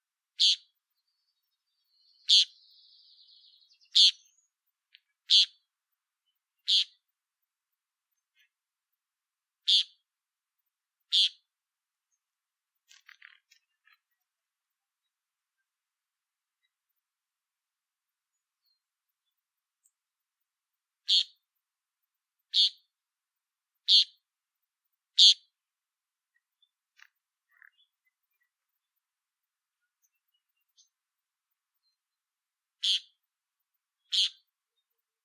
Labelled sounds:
Puerto Rican Tody (Todus mexicanus)
- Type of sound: song